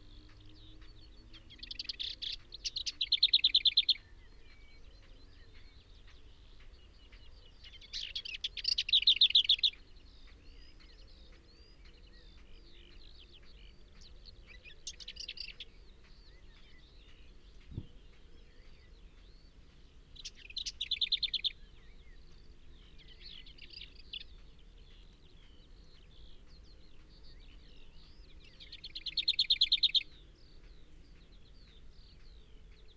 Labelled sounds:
Lesser Whitethroat (Curruca curruca)
- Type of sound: song